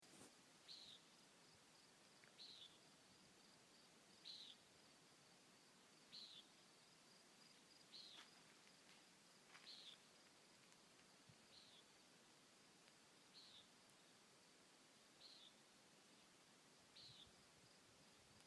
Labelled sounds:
Common Nighthawk (Chordeiles minor)
- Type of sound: call, flight call
- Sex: male
- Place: Yerington, Lyon County, Nevada, United States
- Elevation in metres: 1700
- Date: 2015-06-29 21:30
- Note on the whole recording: The bird was flying around overhead giving its typical 'peent' call and at the end of the recording does its whooshing wing display. Habitat was open sagebrush with a wide riparian corridor a few miles away